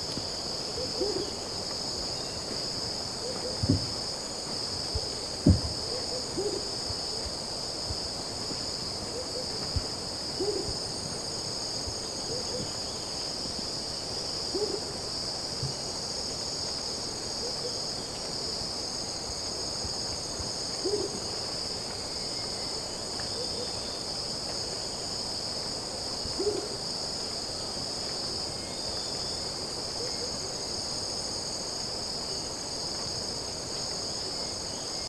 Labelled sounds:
Rufous Motmot (Baryphthengus martii)
- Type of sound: song